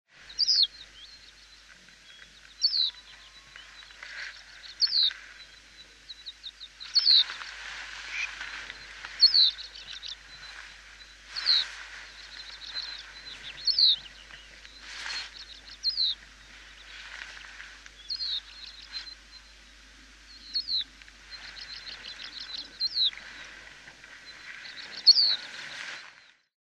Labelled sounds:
Red-capped Lark (Calandrella cinerea)
- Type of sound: flight call
- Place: Memel area, Free State, South Africa
- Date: 2014-10-25 08:00